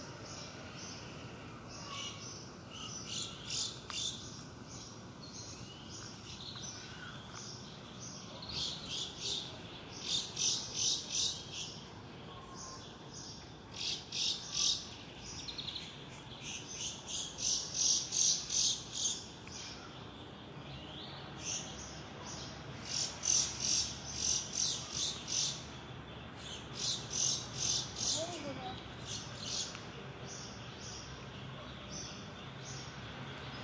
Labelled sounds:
European Greenfinch (Chloris chloris)
- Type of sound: begging call